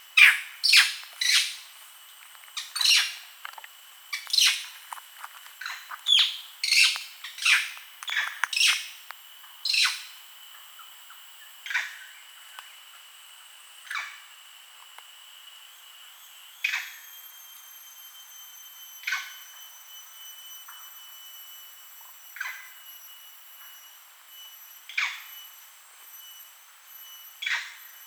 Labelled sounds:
Greater Racket-tailed Drongo (Dicrurus paradiseus)
- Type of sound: call